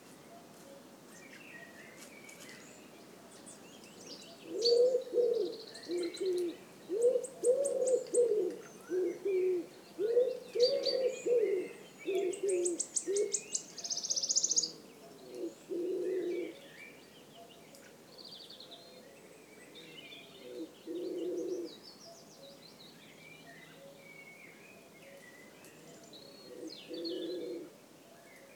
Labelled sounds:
Common Wood Pigeon (Columba palumbus)
- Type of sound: song